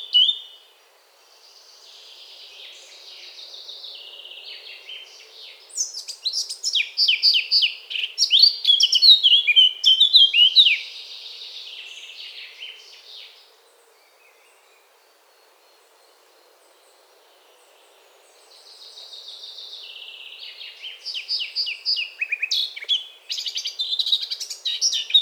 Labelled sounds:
Eurasian Blackcap (Sylvia atricapilla)
- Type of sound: song